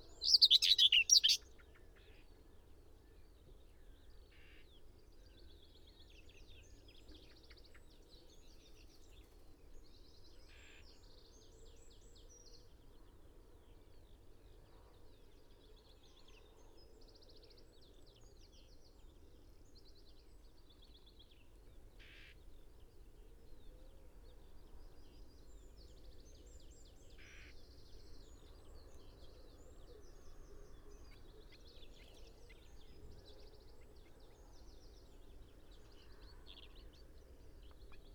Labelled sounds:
Common Whitethroat (Curruca communis)
- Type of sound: song